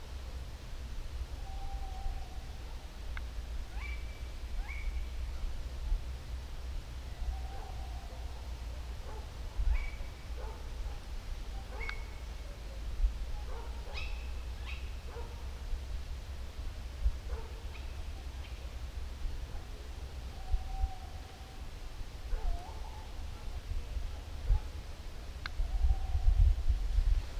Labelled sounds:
Tawny Owl (Strix aluco)
- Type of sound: call